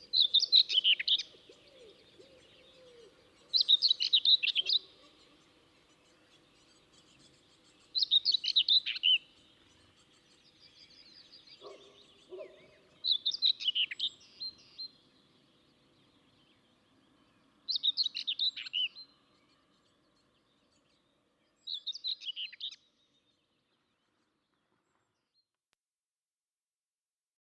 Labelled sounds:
Common Whitethroat (Curruca communis)
- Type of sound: song